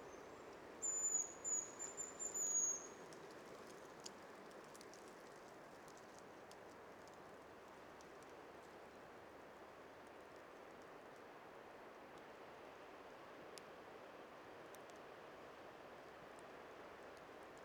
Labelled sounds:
Hazel Grouse (Tetrastes bonasia)
- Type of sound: song